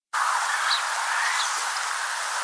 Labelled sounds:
Richard's Pipit (Anthus richardi)
- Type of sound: flight call
- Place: Hochfläche östlich Hochdorf an der Enz bei Ludwigsburg, Baden-Württemberg, Germany
- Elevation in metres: 340
- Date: 2014-09-25 08:45
- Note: Two calls of a migrating bird